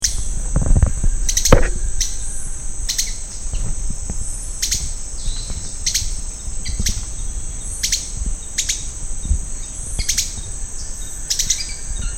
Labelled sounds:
Rufous-rumped Foliage-gleaner (Philydor erythrocercum)
- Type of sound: call
- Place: Careiro, Amazonas, Brazil
- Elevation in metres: 20
- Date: 2010-06-06 10:00